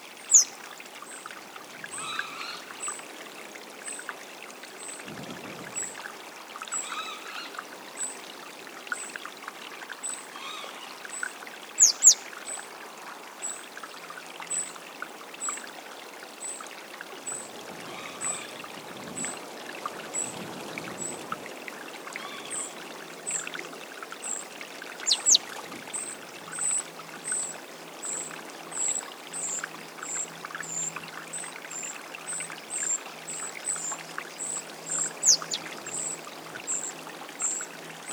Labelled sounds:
Common Blackbird (Turdus merula)
- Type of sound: begging call, call
- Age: juvenile
- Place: Isle of Skye Quarry, Holmfirth, West Yorkshire, England, United Kingdom
- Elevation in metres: 440
- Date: 2016-06-30 12:00